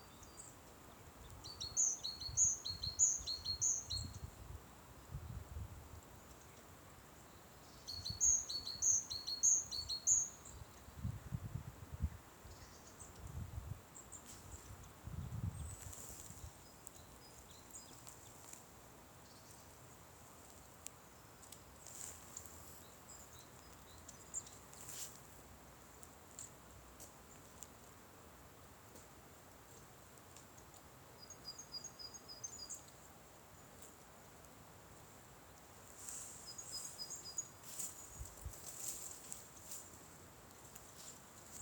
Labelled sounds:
Great Tit (Parus major)
- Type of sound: song